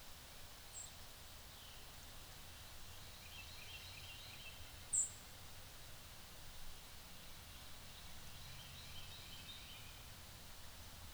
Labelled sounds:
White-throated Sparrow (Zonotrichia albicollis)
- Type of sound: flight call